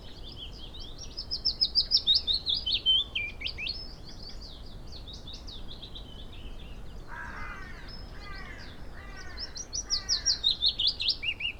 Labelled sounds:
Willow Warbler (Phylloscopus trochilus)
- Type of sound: song